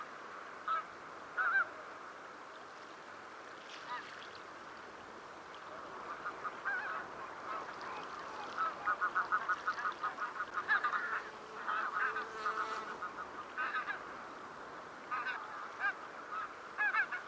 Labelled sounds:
Greylag Goose (Anser anser)
- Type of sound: flight call
- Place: Vannavalen, Karlsøy, Troms, Norway
- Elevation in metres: 2
- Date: 2015-08-16 06:00